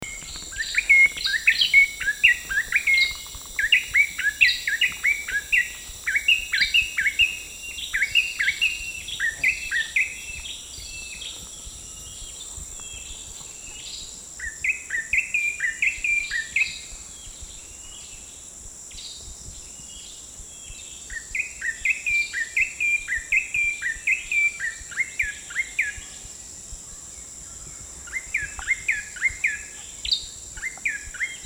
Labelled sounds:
Rufous-tailed Tailorbird (Orthotomus sericeus)
- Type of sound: song
- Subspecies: sericeus
- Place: Kinabatangan District (near Kinabatangan), Bahagian Sandakan, Sabah, Malaysia
- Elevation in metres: 20
- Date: 2022-05-24 08:30